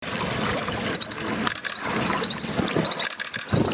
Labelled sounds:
Pied Kingfisher (Ceryle rudis)
- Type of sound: call
- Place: Nyaungdon (near Setkawt), Maubin, Ayeyarwady, Myanmar
- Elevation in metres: 0
- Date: 2017-11-20 09:00